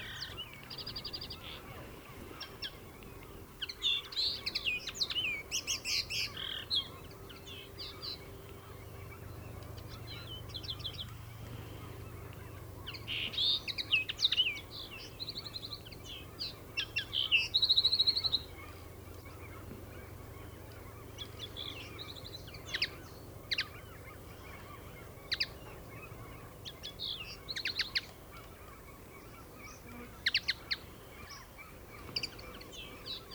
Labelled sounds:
Common Linnet (Linaria cannabina)
- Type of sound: song